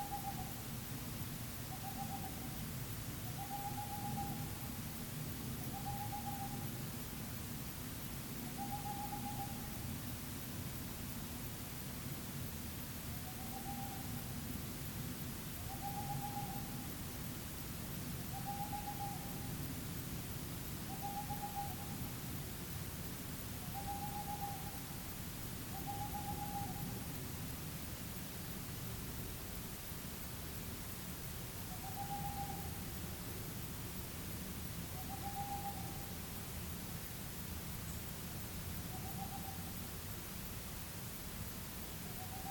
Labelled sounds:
Boreal Owl (Aegolius funereus)